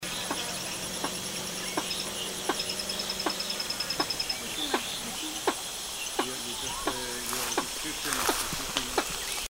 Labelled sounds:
Allen's Gallinule (Porphyrio alleni)
- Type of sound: call
- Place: Ankarafantsika National Park, Mahajanga Province, Madagascar
- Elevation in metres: 180
- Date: 2013-12-03 16:00